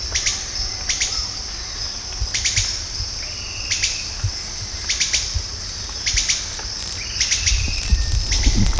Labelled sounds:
Rufous-rumped Foliage-gleaner (Philydor erythrocercum)
- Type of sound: call
- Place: Cocha Cashu Biological Station, Manu National Park, Peru
- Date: 2001-09-11